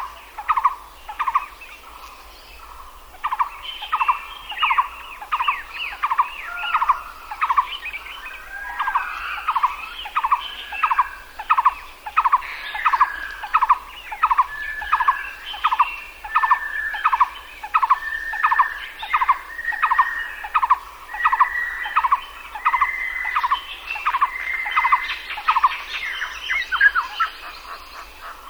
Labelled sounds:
Blue-throated Barbet (Psilopogon asiaticus)
- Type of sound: song